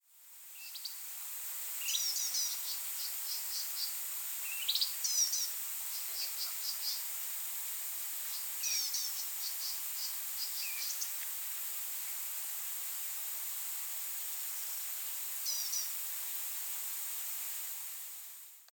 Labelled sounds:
Dark-necked Tailorbird (Orthotomus atrogularis)
- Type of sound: call
- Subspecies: nitidus
- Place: Bach Ma National Park, Vietnam
- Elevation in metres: 1000
- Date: 2022-06-03 14:00